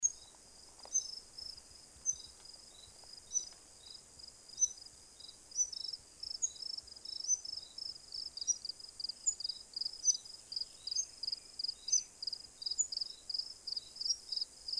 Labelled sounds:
Blue-throated Mountaingem (Lampornis clemenciae)
- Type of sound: song
- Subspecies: bessophilus
- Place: Portal, Arizona, United States
- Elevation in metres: 1400
- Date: 2012-06-15 19:29
- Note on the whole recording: what we call the "seep song"; arguably a series of calls, but it seems like it must have a song-like function